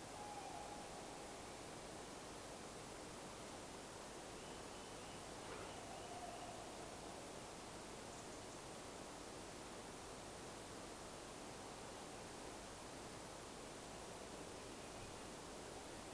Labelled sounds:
Tawny Owl (Strix aluco)
- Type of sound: song